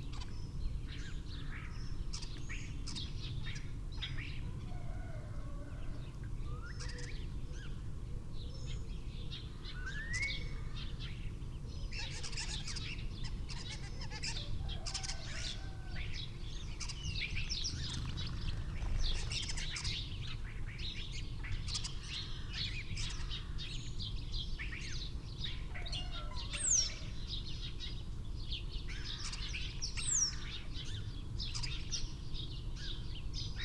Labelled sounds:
Common Starling (Sturnus vulgaris)